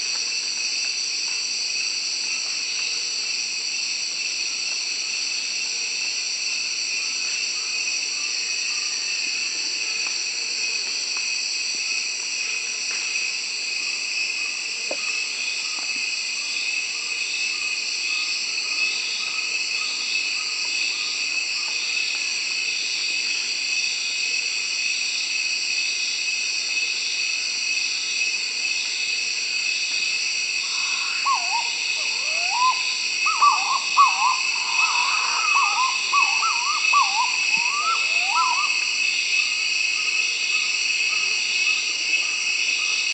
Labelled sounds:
Purple-throated Fruitcrow (Querula purpurata)
- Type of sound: song